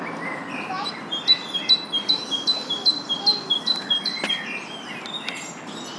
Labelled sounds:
Great Tit (Parus major)
- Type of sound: song
- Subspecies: newtoni
- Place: Stanley Park, Blackpool, England, United Kingdom
- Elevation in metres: 10
- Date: 2013-05-20 14:00
- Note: Recorded using a Sony PCM-M10 digital audio recorder. Edited using Audacity; normalised, high pass filter and low pass filter